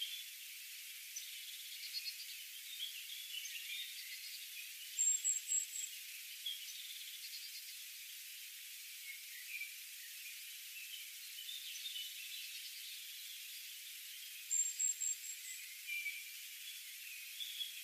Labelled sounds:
Common Firecrest (Regulus ignicapilla)